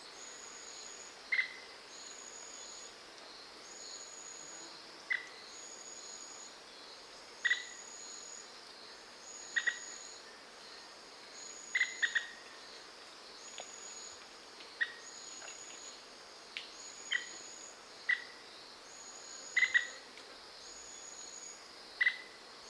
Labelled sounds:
Flammulated Bamboo Tyrant (Hemitriccus flammulatus)